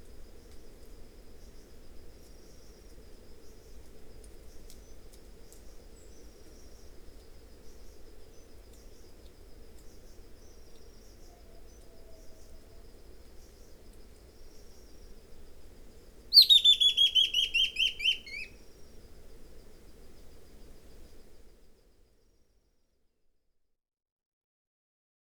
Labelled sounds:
Lesser Woodcreeper (Xiphorhynchus fuscus)
- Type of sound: song